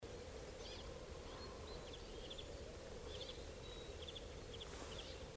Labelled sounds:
Brambling (Fringilla montifringilla)
- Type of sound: call
- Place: King's Lynn and West Norfolk District (near Wolferton), Norfolk, England, United Kingdom
- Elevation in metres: 40
- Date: 2011-03-19 07:00